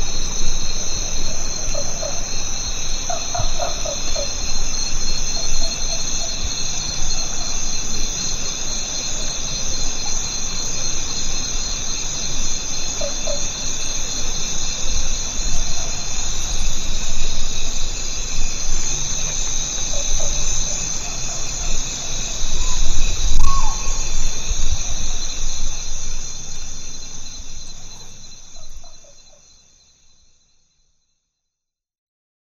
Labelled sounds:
Spectacled Owl (Pulsatrix perspicillata)
- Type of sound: call